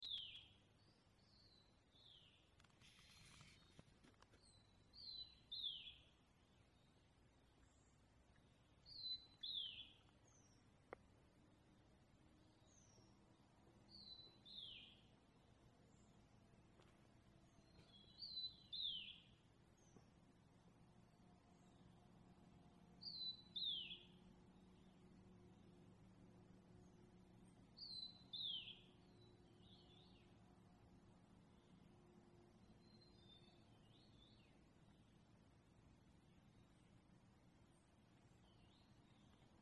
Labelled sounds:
Steere's Liocichla (Liocichla steerii)
- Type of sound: song
- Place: Renai Township, Nantou County, Taiwan
- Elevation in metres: 2200
- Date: 2013-07-23 06:00